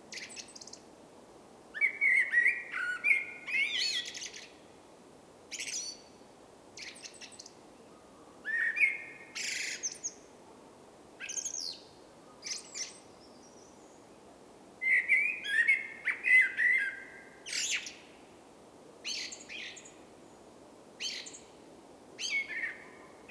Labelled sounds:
Common Blackbird (Turdus merula)
- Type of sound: song